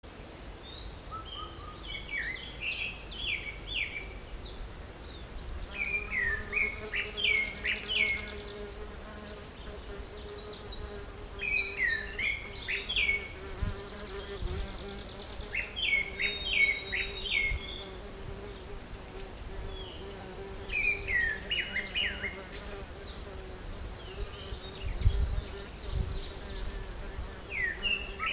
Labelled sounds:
Grey-backed Thrush (Turdus hortulorum)
- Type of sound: song
- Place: Khasanskiy rayon, Primorskiy kray, Russian Federation
- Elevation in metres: 130
- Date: 2016-05-18 10:00